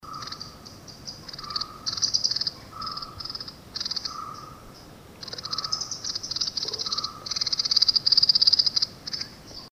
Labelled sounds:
Dark-fronted Babbler (Dumetia atriceps)
- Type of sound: alarm call
- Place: Castlerock, Uttara Kannada, Karnataka, India
- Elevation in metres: 600
- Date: 2001-05-06 08:00
- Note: The group of bird when noticed me in their territory, they uttered this call probably raise the alarm. I was studying birds in Castle rock for three years and use to visit this location. I found when bird notices my presence they use to give this type of call